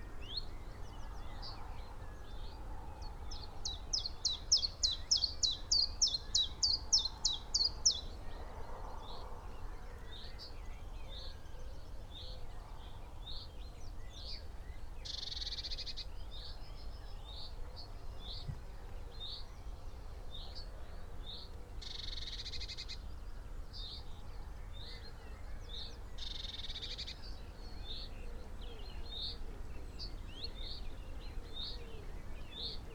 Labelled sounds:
Common Chiffchaff (Phylloscopus collybita)